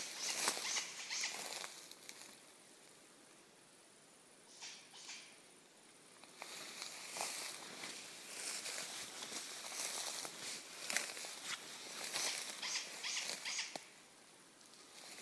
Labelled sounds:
Great Grey Owl (Strix nebulosa)
- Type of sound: begging call